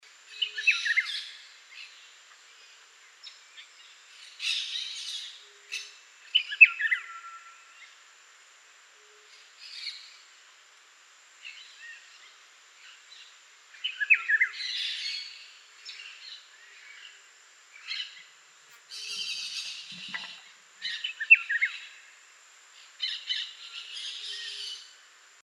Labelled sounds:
Rufous-browed Peppershrike (Cyclarhis gujanensis)
- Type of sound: song
- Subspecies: nicaraguae
- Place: Paval, Chiapas, Mexico
- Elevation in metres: 500
- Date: 2015-03-28 17:27